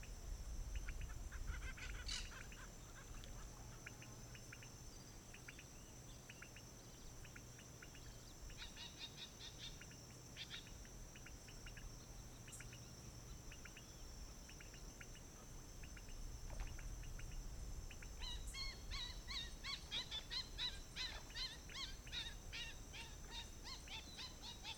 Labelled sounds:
Wattled Jacana (Jacana jacana)
- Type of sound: alarm call, call, flight call, song
- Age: adult
- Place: Piedras Blancas, La Paz Department, Entre Ríos, Entre Rios, Argentina
- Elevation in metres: 20
- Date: 2022-02-23 18:30